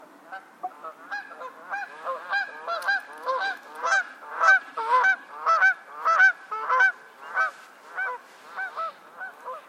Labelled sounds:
Canada Goose (Branta canadensis)
- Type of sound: call, flight call
- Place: Harelbeke, West Flanders, Flanders, Belgium
- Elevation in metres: 20
- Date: 2015-03-13 07:26